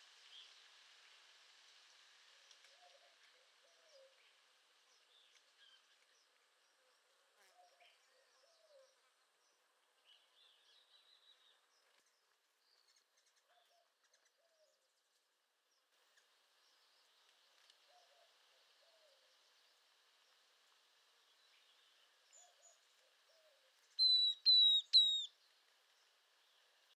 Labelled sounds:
Northern Beardless Tyrannulet (Camptostoma imberbe)